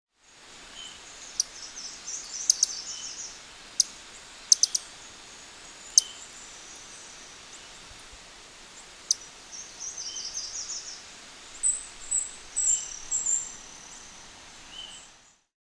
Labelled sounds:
Brown Inca (Coeligena wilsoni)
- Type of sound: call, flight call
- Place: Tandayapa Valley, Pichincha, Ecuador
- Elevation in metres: 1800
- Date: 2012-02-07 8:30